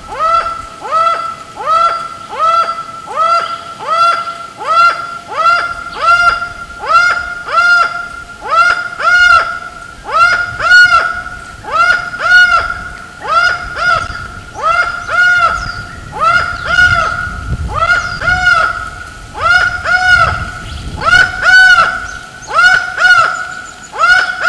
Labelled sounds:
Laughing Falcon (Herpetotheres cachinnans)
- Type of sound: song